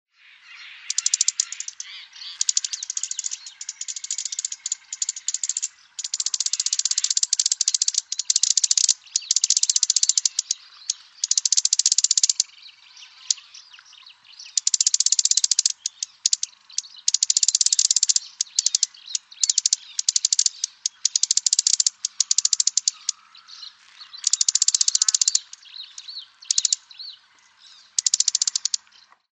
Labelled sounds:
Neddicky (Cisticola fulvicapilla)
- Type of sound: call
- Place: Zaagkuildrift road to Kgomo-Kgomo, Gauteng, South Africa
- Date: 2013-02-02 08:00